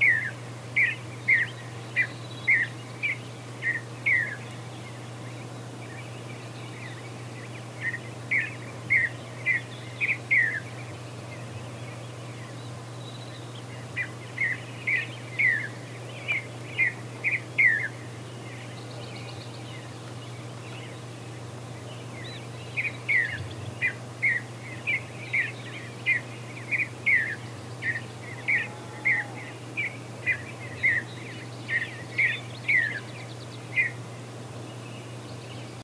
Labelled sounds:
Mountain Bluebird (Sialia currucoides)
- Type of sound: song